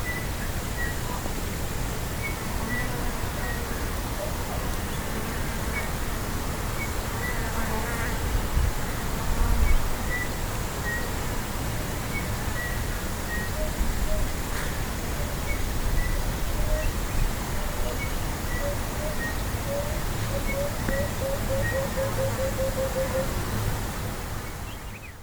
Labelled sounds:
Emerald-spotted Wood Dove (Turtur chalcospilos)
- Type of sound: song